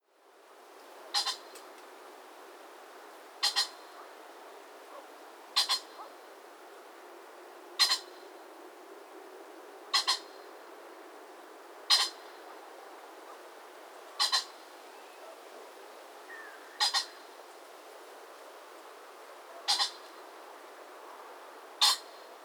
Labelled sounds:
Common Pheasant (Phasianus colchicus)
- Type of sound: alarm call, call
- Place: Gmina Limanowa (near Limanowa), limanowski, małopolskie, Poland
- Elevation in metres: 500
- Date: 2019-08-07 14:35
- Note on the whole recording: Mountain area, high pass filter 350 Hz 48 dB, ZOOM H1n